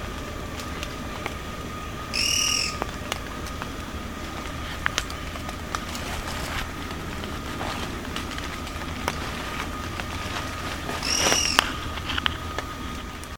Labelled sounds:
Pale-eyed Pygmy Tyrant (Atalotriccus pilaris)
- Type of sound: song